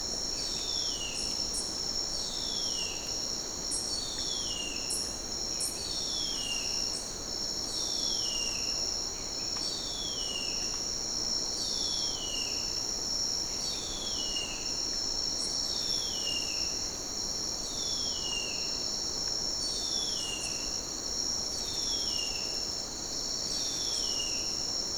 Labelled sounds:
Harpy Eagle (Harpia harpyja)
- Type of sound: begging call
- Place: Avila (Cab. en Huiruno) (near Ávila), Cantón de Loreto, Orellana, Ecuador
- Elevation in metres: 750
- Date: 2023-02-22 09:40